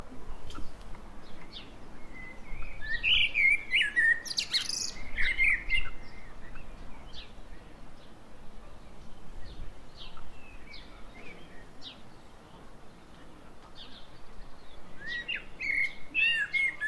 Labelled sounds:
Common Blackbird (Turdus merula)
- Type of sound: song
- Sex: male
- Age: adult
- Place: Grand Poitiers, Vienne, Nouvelle-Aquitaine, France
- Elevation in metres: 110
- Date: 2020-03-28 17:00